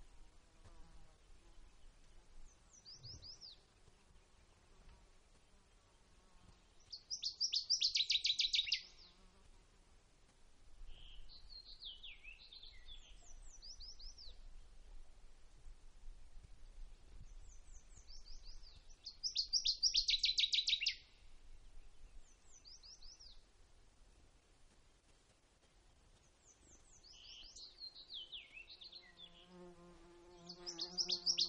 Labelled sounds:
Northern Waterthrush (Parkesia noveboracensis)
- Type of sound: song